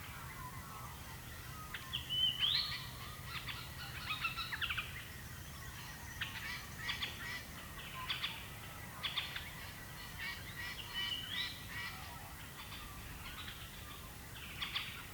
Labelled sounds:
Purple-gaped Honeyeater (Lichenostomus cratitius)
- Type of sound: call, dawn song
- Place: Ferries McDonald Conservation Park, Monarto South, South Australia, Australia
- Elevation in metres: 70
- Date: 2022-09-22 05:32
- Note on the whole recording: Mallee scrub conservation park. Many Purple-gaped Honeyeaters at this location this dawn. One flies in and perches pretty much in front of the microphones (0:23). Its whole performance at that spot has been included here. From 2:41 there seems to be a brief altercation happening, when another bird enters the scene, but soon departs again (2:59). (ID of that bird would be appreciated.) This altercation doesn't seem to involve the foreground Honeyeater, however. At 11:14, the Purple-gaped Honeyeater flies farther off (to the right), where it takes up another perch, and begins (from 11:23) a new series of calls (only the first three of which have been included, here)